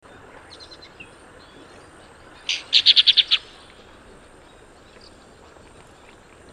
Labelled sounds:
Egyptian Plover (Pluvianus aegyptius)
- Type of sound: call
- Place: Baro River, 3 km east of Gambela, Ethiopia
- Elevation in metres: 440
- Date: 2014-12-16 17:15
- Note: natural vocalization; calls from a single bird flying into a sandbar in the middle of the river, where three other Egyptian Plovers were foraging. These calls were given immediately prior to landing